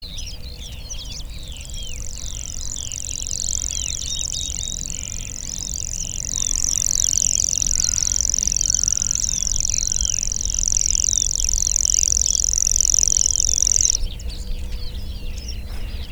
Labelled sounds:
Common Grasshopper Warbler (Locustella naevia)
- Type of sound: song
- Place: Abzelilovskiy rayon, Respublika Bashkortostan, Russian Federation
- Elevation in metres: 400
- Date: 2016-05-06 07:30